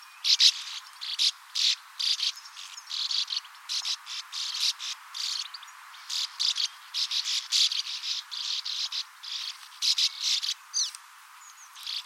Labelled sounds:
Sand Martin (Riparia riparia)
- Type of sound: call
- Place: Uden - Munterweg (natuurontwikkelingsgebied), Netherlands
- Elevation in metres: 10
- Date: 2013-07-02 13:33
- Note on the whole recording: Temporarily deposited pile of sand is used by the sand martins as a nesting site. The adults returning from foraging flights call contnously